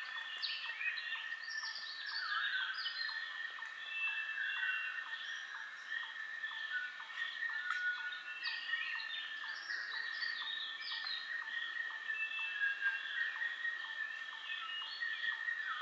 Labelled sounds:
Brown Illadopsis (Illadopsis fulvescens)
- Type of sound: song